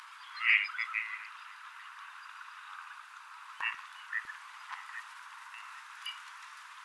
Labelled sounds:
Gadwall (Mareca strepera)
- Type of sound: call
- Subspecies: strepera
- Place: Grosseto, Provincia di Grosseto, Toscana, Italy
- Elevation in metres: 0
- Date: 2017-01-10 16:30